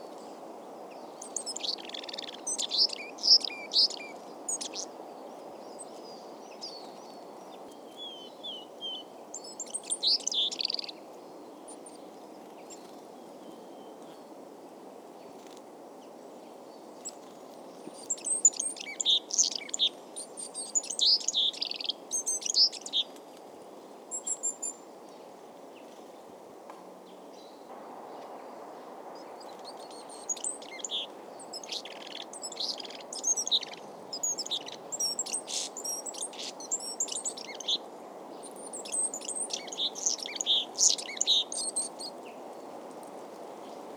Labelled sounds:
Willow Tit (Poecile montanus)
- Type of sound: call, song
- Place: Kåddis, Umeå, Västerbottens län, Sweden
- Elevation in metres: 60
- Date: 2017-07-25 09:30